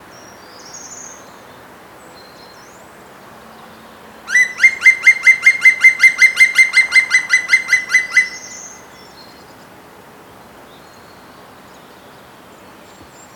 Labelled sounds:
Black Woodpecker (Dryocopus martius)
- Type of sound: song
- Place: Arrondissement Antwerpen (near Kalmthout), Antwerp, Flanders, Belgium
- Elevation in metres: 20
- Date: 2022-02-26 10:00